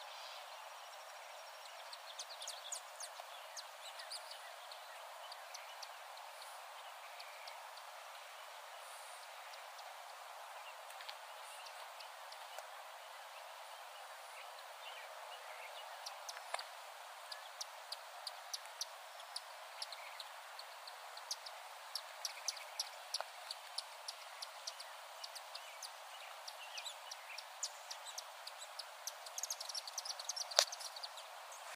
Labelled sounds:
Chimney Swift (Chaetura pelagica)
- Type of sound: call, flight call
- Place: Dover, Kent County, Delaware, United States
- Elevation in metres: 10
- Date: 2016-06-05 13:00
- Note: 3 birds flying overhead. Filtered wind noise